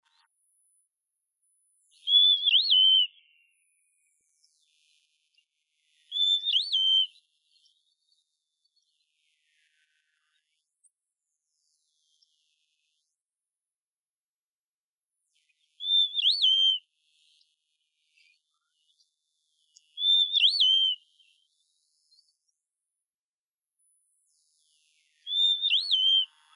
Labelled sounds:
Grey Monjita (Nengetus cinereus)
- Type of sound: song
- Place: Patrocínio, Minas Gerais State, Brazil
- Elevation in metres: 950
- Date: 2011-08-30 06:30